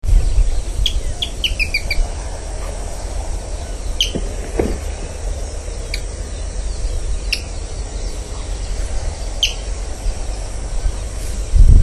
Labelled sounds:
Pearly-vented Tody-Tyrant (Hemitriccus margaritaceiventer)
- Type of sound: song
- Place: Bella Unión, Artigas, Uruguay
- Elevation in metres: 60
- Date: 2012-11-07 14:00